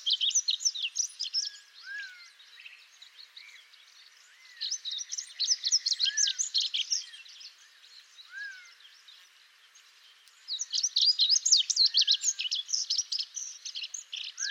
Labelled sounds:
Lazuli Bunting (Passerina amoena)
- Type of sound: song